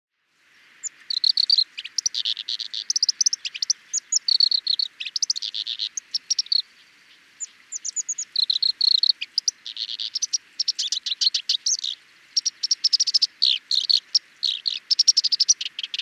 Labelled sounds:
Black-browed Reed Warbler (Acrocephalus bistrigiceps)
- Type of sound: song
- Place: Kiritappu area, Hokkaido, Japan
- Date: 2015-06-02 15:00